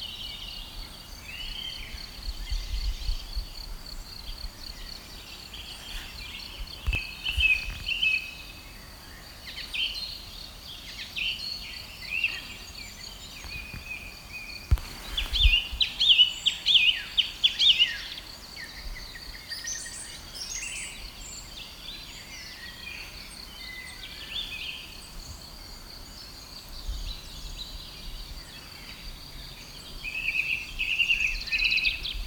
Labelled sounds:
Song Thrush (Turdus philomelos)
- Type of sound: song